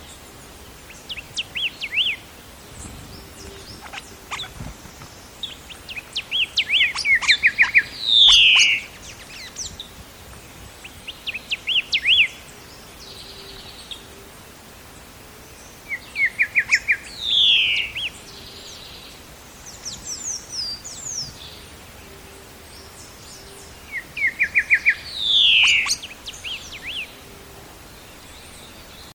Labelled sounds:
Blue-grey Saltator (Saltator coerulescens)